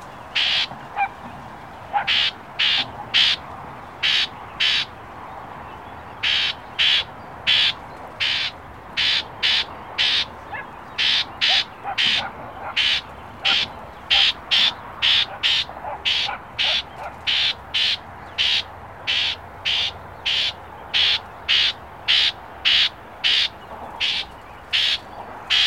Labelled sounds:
Common Whitethroat (Curruca communis)
- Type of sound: alarm call